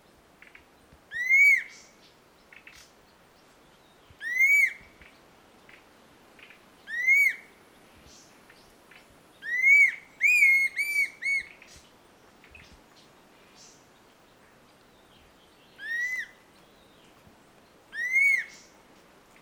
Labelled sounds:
Ochraceous Attila (Attila torridus)